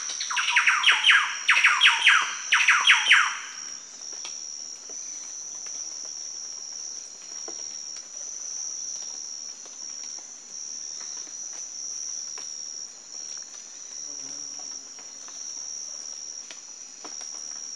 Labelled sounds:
Thrush-like Wren (Campylorhynchus turdinus)
- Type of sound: song
- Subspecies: hypostictus
- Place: Rio Bigal Biological Reserve, Orellana, Ecuador
- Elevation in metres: 950
- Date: 2017-11-04 08:30
- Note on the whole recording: Same birds as in XC394680